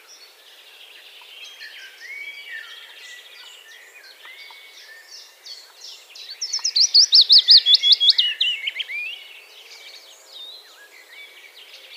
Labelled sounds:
Willow Warbler (Phylloscopus trochilus)
- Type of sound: song